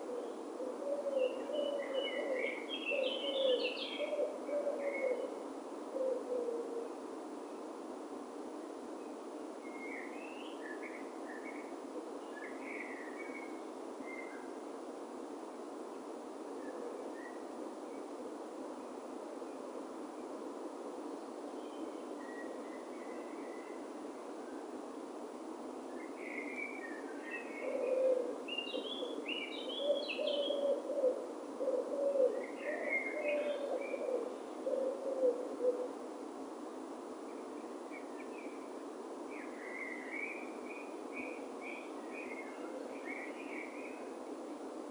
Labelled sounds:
Common Wood Pigeon (Columba palumbus)
- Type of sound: song